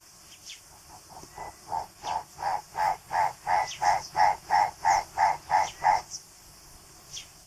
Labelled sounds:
Knysna Turaco (Tauraco corythaix)
- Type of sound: call
- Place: Port Alfred, Western District, Eastern Cape, South Africa
- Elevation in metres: 0
- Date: 2014-06-24 10:47